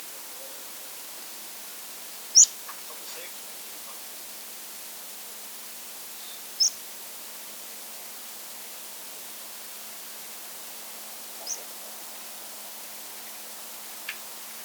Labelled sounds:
Water Pipit (Anthus spinoletta)
- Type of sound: flight call
- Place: Tessenderlo, Limburg, Flanders, Belgium
- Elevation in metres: 20
- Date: 2021-11-11 10:15